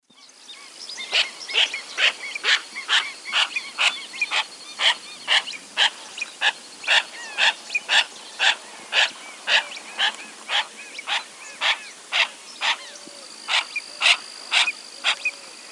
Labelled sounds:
Yellow-billed Teal (Anas flavirostris)
- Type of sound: song
- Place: Estancia las Vinchucas, Tapalque, Buenos Aires, Argentina
- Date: 2004-08-13